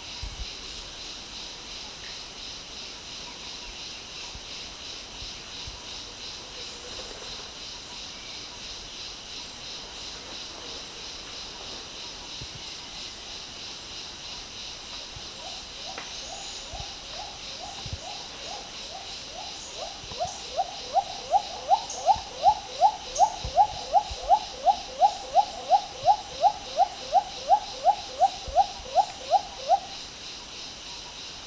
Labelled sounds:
Little Cuckoo-Dove (Macropygia ruficeps)
- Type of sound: song